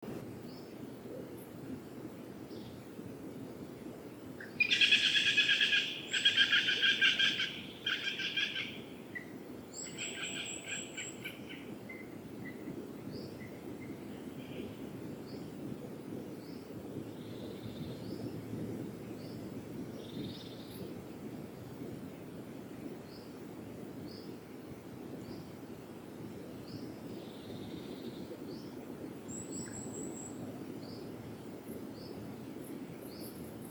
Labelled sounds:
Grey-headed Woodpecker (Picus canus)
- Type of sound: alarm call, call
- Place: Augsburg, Siebentischwald, east of past Behringer Hof, Germany
- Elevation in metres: 500
- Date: 2017-08-15 08:30